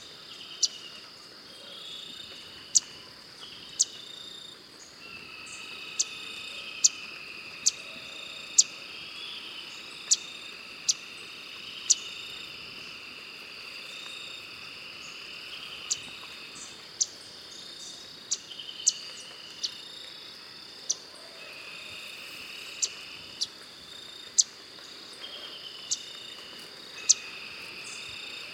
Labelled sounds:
Blackburnian Warbler (Setophaga fusca)
- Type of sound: call